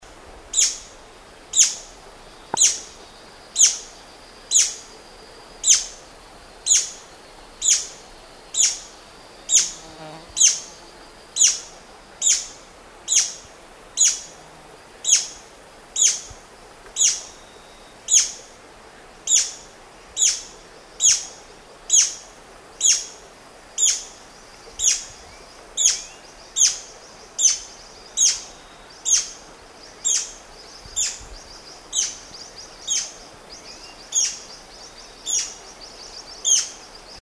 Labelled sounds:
Buff-browed Foliage-gleaner (Syndactyla rufosuperciliata)
- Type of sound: call
- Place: Parque Estadual Intervales, SP, Brazil
- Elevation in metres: 850
- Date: 2005-05-19 10:00
- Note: Response to playback of XC34549